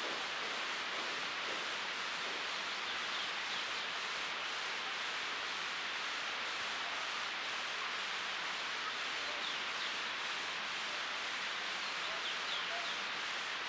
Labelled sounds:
Green-winged Saltator (Saltator similis)
- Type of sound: song